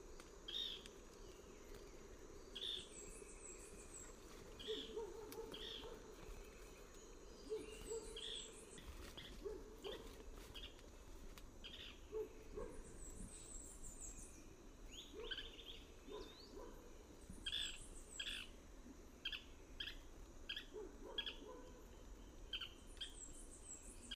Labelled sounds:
Dusky Antbird (Cercomacroides tyrannina)
- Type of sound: song